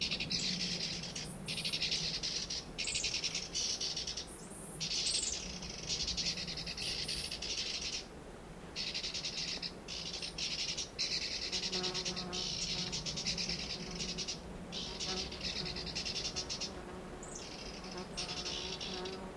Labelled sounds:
Mountain Wren (Troglodytes solstitialis)
- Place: Angostura. Antioquia, Colombia
- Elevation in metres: 2600
- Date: 2009-05-15 16:00